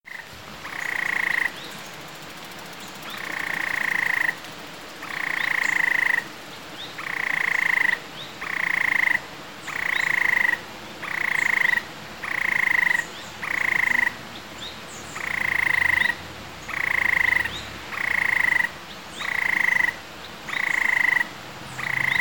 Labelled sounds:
Stiles's Tapaculo (Scytalopus stilesi)
- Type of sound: song
- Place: Reserva La Romera, Sabaneta, Antioquia, Colombia
- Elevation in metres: 1900
- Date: 2018-02-25 08:40